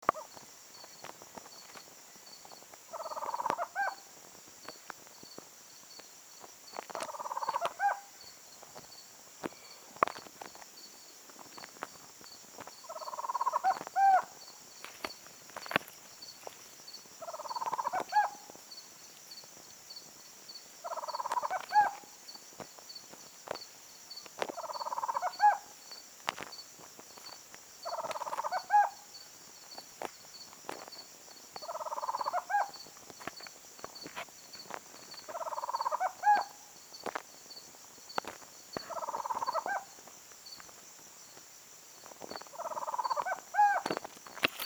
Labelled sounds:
Tropical Screech Owl (Megascops choliba)
- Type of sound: call
- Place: Anta, Salta, Argentina
- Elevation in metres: 360
- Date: 2017-09-18 20:30
- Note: North of Ingeneiro Juarez in woods on a private-owned cattle ranch. Call is similar to XC45228 by Niels Krabbe for wetmorei sub-species. Recording has slight background noise from cattle moving through brush